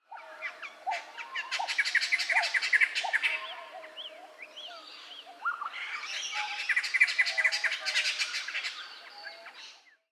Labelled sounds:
Spangled Drongo (Dicrurus bracteatus)
- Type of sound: song
- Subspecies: atrabectus
- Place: Artemis Station, Queensland, Australia
- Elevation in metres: 110
- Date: 2018-08-28 08:00